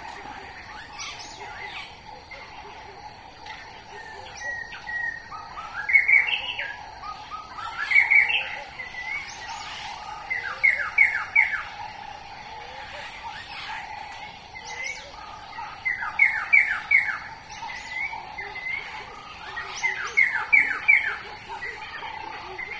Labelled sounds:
White-browed Robin-Chat (Cossypha heuglini)
- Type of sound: song